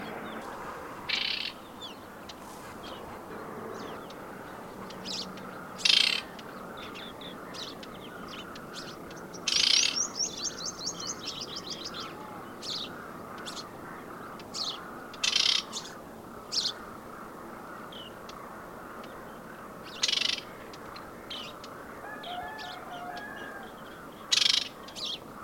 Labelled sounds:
Clamorous Reed Warbler (Acrocephalus stentoreus)
- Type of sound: call
- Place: Rann Riders, India
- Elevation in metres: 30
- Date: 2012-02-25 07:40
- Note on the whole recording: One bird in narrow reedbed along small pond in fields behind resort